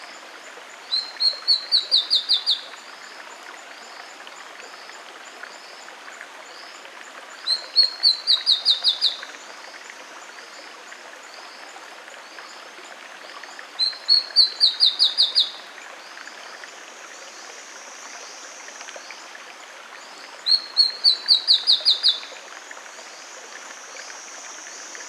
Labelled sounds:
Dull-mantled Antbird (Sipia laemosticta)
- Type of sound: song
- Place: Garduk Lodge, Guna Yala Comarca, Panama
- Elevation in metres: 420
- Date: 2019-02-06 08:00